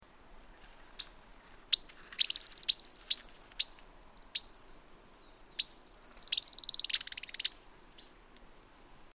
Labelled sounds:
Streaked Tuftedcheek (Pseudocolaptes boissonneautii)
- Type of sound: call
- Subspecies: auritus
- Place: Apalla-Andamarca Road, Junin, Peru
- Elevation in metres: 2800
- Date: 2011-09-30 11:45
- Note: response to playback. Various vocalizations from a pair of birds, including some high-pitched trills that I think are an agitated song